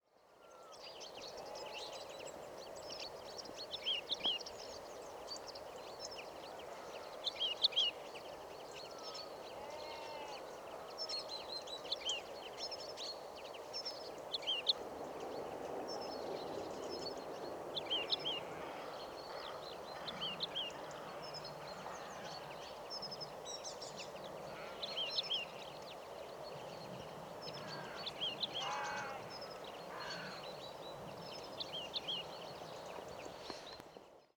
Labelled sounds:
Woodlark (Lullula arborea)
- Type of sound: call
- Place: Södra lundspetsen, Ottenby, Öland, Sweden
- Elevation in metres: 0
- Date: 2021-09-21 07:30